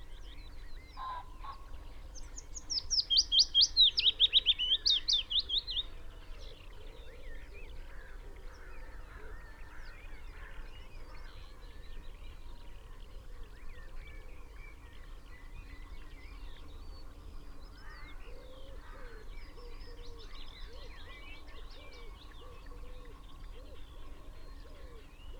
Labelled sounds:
Willow Warbler (Phylloscopus trochilus)
- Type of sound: song